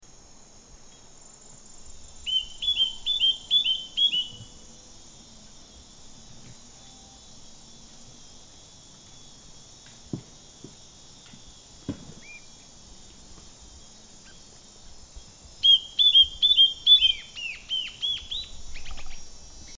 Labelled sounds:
Willis's Antbird (Cercomacroides laeta)
- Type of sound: song
- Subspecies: laeta
- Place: São Miguel do Guamá, Pará, Brazil
- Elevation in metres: 10
- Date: 2012-11-14 06:30
- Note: FNJV 29661 - Casa da Floresta